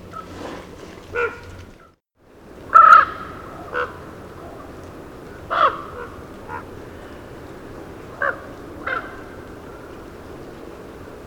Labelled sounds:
Northern Raven (Corvus corax)
- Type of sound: call